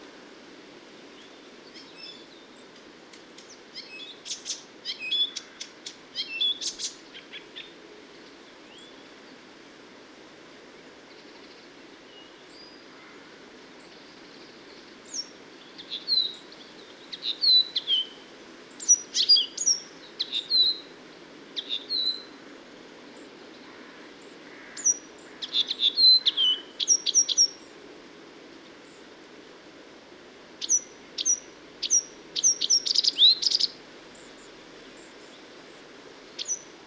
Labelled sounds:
Blyth's Reed Warbler (Acrocephalus dumetorum)
- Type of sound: song
- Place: Grästorp Municipality, Västra Götalands län, Sweden
- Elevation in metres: 50
- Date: 2017-06-27 08:35